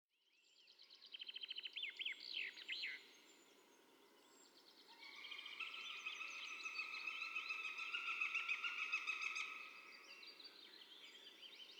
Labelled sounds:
Northern Goshawk (Accipiter gentilis)
- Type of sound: call
- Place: Sätra, Undenäs, Västergötland, Sweden
- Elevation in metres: 110
- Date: 2016-06-25 00:00
- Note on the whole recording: Recorded at nest with deployed microphone Telinga PRO 6. The recording was made at the same time with XC347572 - XC347578